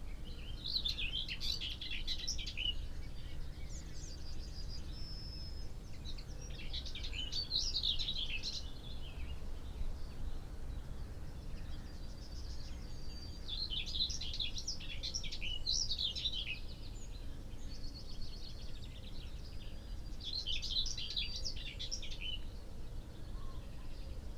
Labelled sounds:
Common Whitethroat (Curruca communis)
- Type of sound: song